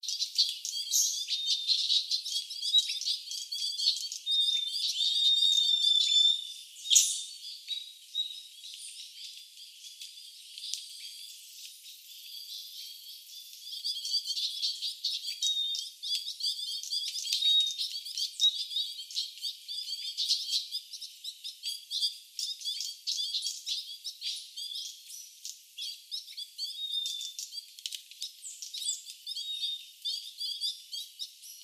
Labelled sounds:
Yellow-collared Chlorophonia (Chlorophonia flavirostris)
- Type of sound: call
- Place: Mindo, Pichincha, Ecuador
- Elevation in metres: 1200
- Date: 2015-02-03 07:30